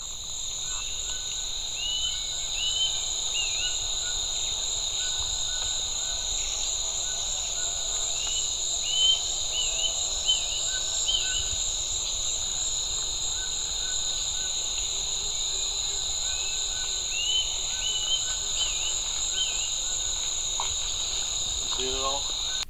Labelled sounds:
Grey-crowned Flatbill (Tolmomyias poliocephalus)
- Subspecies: poliocephalus